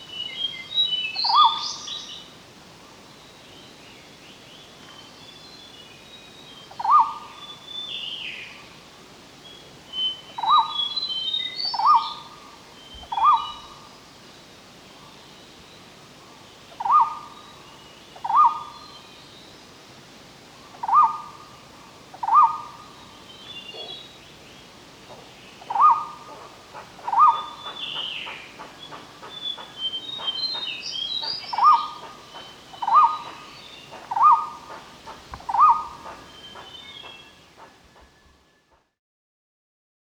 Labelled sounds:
Necklaced Barbet (Psilopogon auricularis)
- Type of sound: song